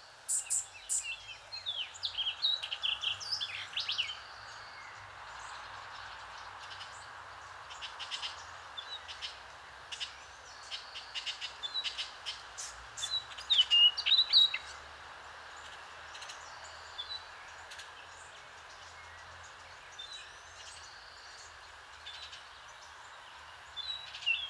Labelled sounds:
Orchard Oriole (Icterus spurius)